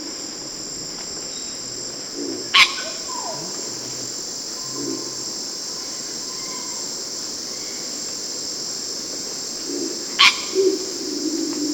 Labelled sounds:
Halmahera Paradise-crow (Lycocorax pyrrhopterus)
- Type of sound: call